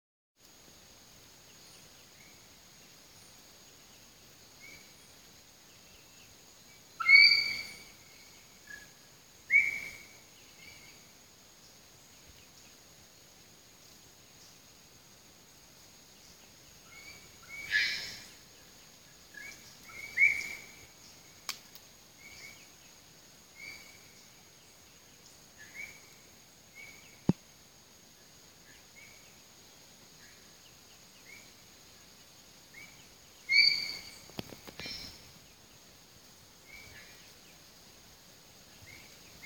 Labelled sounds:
Three-wattled Bellbird (Procnias tricarunculatus)
- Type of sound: call
- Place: Olancho, Honduras
- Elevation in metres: 1090
- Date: 2016-04-03 14:30
- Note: the recording was made in the buffer zone of the biosphere Río Plátano , specifically in the microcuenca Río Negro